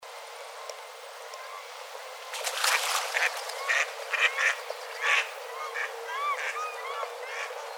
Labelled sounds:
Pacific Black Duck (Anas superciliosa)
- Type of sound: call
- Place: Travis Wetland Nature Sanctuary, Christchurch, South Island, New Zealand
- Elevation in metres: 10
- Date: 2010-03-09 11:30
- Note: Alarm calls as bird took flight. Probably not a pure-bred, but hybridized with Mallard (as are most birds on New Zealand)